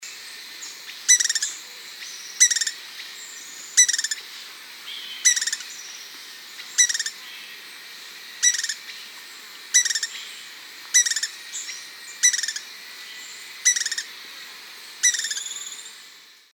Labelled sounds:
Brazilian Ruby (Clytolaema rubricauda)
- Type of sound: song
- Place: Serra do Mar State Park. Santa Virgínia, Brazil
- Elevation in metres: 900
- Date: 2002-03-12 08:28
- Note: Rio Ipiranga trail. Secondary montane forest. Song by perched, unseen bird